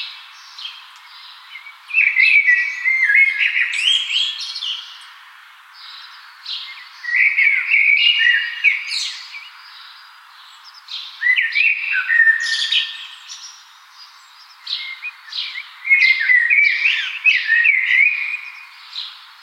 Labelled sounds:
Common Blackbird (Turdus merula)
- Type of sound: song